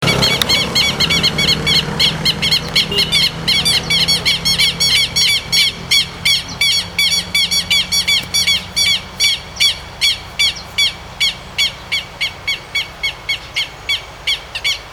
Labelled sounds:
Southern Lapwing (Vanellus chilensis)
- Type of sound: song
- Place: Jardín, Jardín, Antioquia, Colombia
- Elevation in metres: 1800
- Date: 2015-12-10 07:00